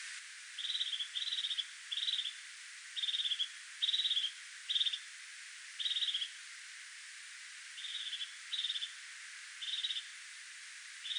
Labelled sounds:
European Crested Tit (Lophophanes cristatus)
- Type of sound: call, song
- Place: Siebentischwald, Augsburg, Bavarian Swabia, Bavaria(katta 1), Germany
- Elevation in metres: 500
- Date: 2016-02-12 13:00